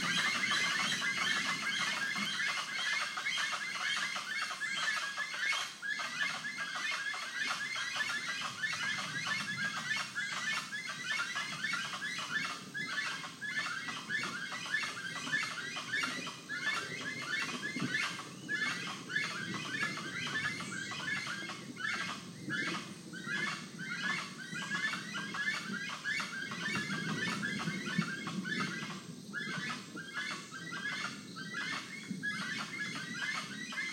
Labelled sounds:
Grey-headed Chachalaca (Ortalis cinereiceps)
- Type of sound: alarm call
- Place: Provincia de Darién, Panama
- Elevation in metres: 60
- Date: 2018-07-06 04:00
- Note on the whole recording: Group calling in response to the presence of a Laughing Falcon tucked deeper in the secondary growth. Thunderstorms were forming and can be heard in the recording